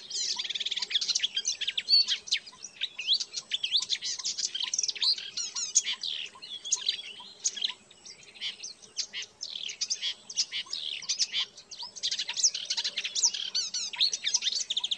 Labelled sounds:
Marsh Warbler (Acrocephalus palustris)